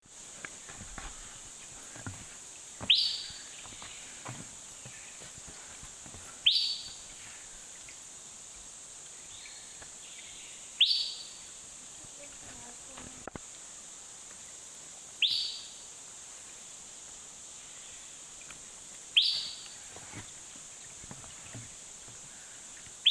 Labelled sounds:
Sombre Greenbul (Andropadus importunus)
- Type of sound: call
- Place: GoesaTrail, Stormsrivier Village, Eastern Cape, South Africa
- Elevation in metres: 220
- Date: 2018-04-19 12:00